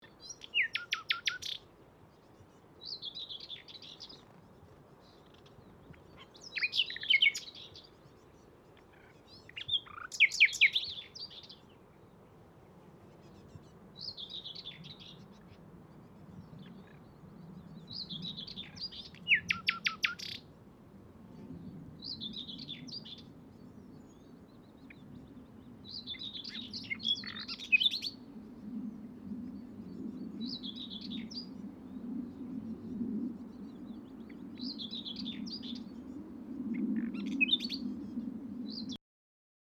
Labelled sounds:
Common Nightingale (Luscinia megarhynchos)
- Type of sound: song
- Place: Egmond aan Zee, Bergen, Noord-Holland, Netherlands
- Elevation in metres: 10
- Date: 2021-06-05 13:55